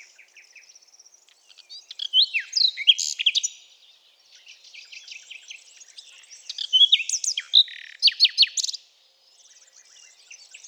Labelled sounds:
Common Nightingale (Luscinia megarhynchos)
- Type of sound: song